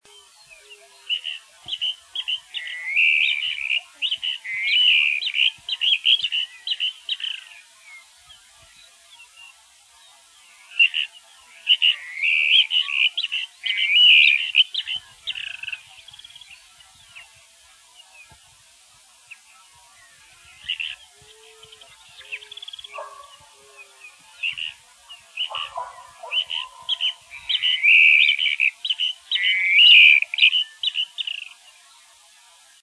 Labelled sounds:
Plumbeous Rail (Pardirallus sanguinolentus)
- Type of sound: song
- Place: Cachi, Salta, Argentina
- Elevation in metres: 2400
- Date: 2005-10-24 19:00